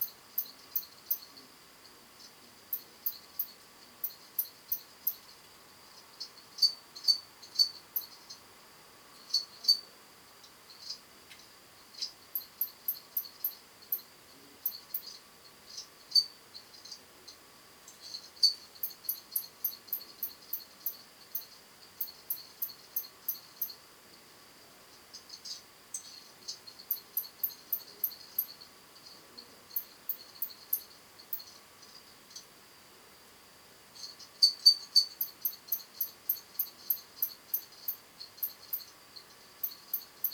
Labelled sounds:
Two-spotted Cricket (Gryllus bimaculatus)
- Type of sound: calling song